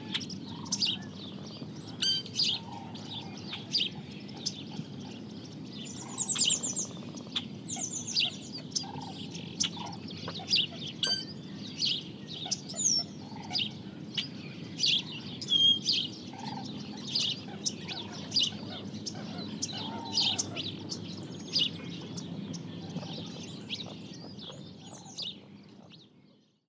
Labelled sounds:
Red-winged Blackbird (Agelaius phoeniceus)